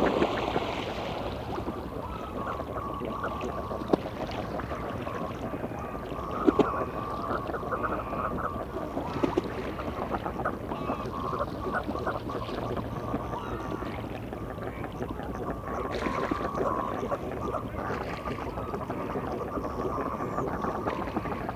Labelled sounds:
Common Merganser (Mergus merganser)
- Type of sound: call